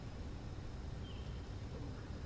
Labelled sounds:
Little Ringed Plover (Charadrius dubius)
- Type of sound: nocturnal flight call
- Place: Irun, Gipuzkoa, Euskadi, Spain
- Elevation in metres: 10
- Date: 2021-04-30 01:10
- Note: Nocmig session. Ortolan Bunting?